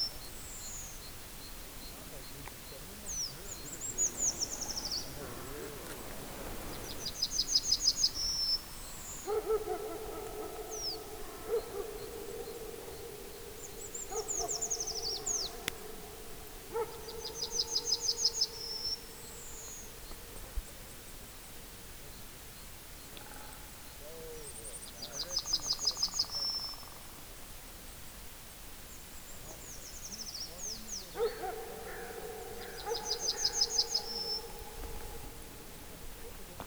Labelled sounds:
Eurasian Treecreeper (Certhia familiaris)
- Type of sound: song